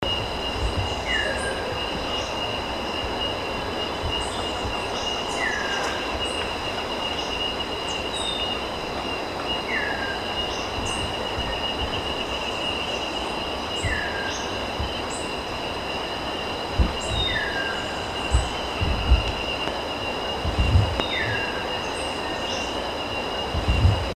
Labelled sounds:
Chestnut-crowned Antpitta (Grallaria ruficapilla)
- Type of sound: call
- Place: Finca Agroturistica Dulima, LLanitos, Ibague, Tolima, Colombia
- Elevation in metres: 1700
- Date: 2022-02-02 07:39